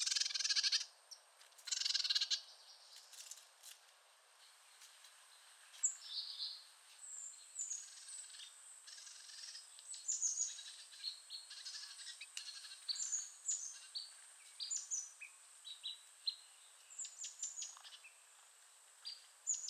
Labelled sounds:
Bridled Titmouse (Baeolophus wollweberi)